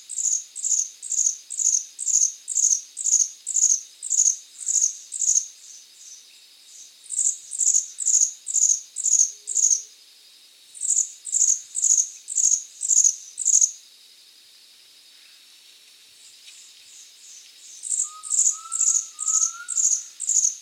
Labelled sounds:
Glittering-throated Emerald (Chionomesa fimbriata)
- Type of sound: dawn song